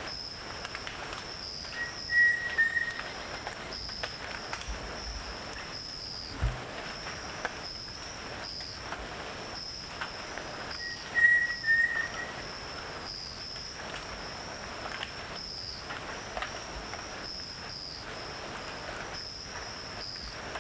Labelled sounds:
Yellow-breasted Antpitta (Grallaria flavotincta)
- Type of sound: song